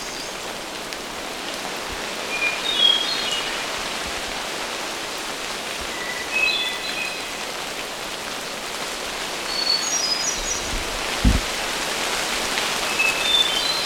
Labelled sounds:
Hermit Thrush (Catharus guttatus)
- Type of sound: song